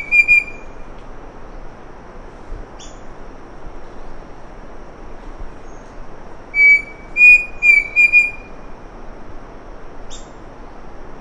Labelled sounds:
Pavonine Cuckoo (Dromococcyx pavoninus)
- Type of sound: song